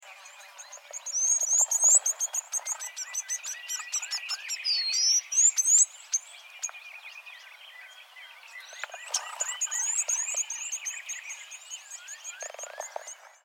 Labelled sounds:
Red-cheeked Cordon-bleu (Uraeginthus bengalus)
- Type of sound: alarm call, call
- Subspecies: brunneigularis
- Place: Del Monte Estate (south), Thika, Kenya
- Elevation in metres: 1400
- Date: 2016-11-05 13:20